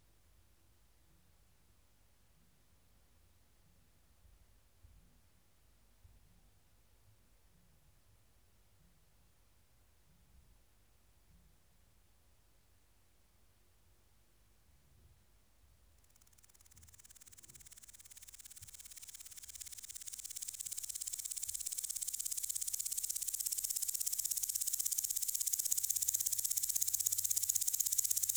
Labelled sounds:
Common Green Grasshopper (Omocestus viridulus)
- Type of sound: courtship song